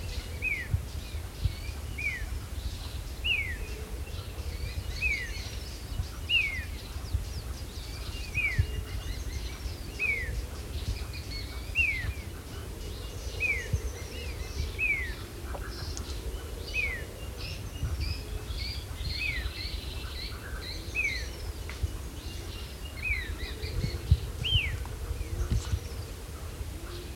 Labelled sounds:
Santa Marta Bush Tyrant (Myiotheretes pernix)
- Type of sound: dawn song